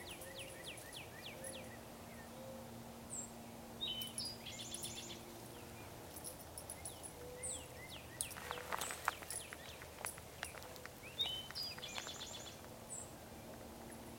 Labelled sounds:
Eastern Towhee (Pipilo erythrophthalmus)
- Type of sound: song